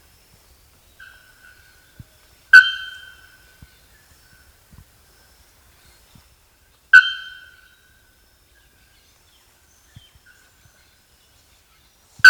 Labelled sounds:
Bare-throated Bellbird (Procnias nudicollis)
- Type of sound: song